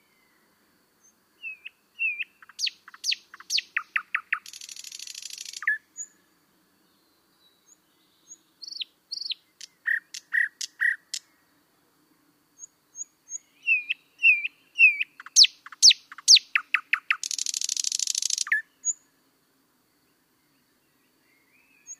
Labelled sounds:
Thrush Nightingale (Luscinia luscinia)
- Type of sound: song